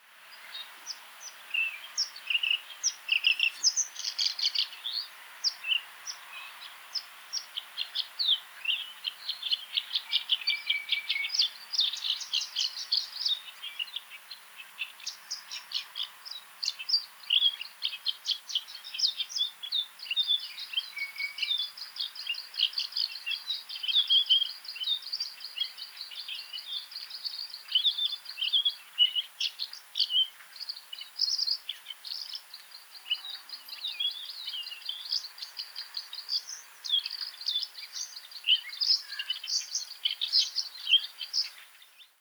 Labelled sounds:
Siberian Rubythroat (Calliope calliope)
- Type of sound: song
- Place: That Luang lake & fields, Vientiane Prefecture, Laos
- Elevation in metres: 160
- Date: 2021-04-01 08:15
- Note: Male softly singing on wintering grounds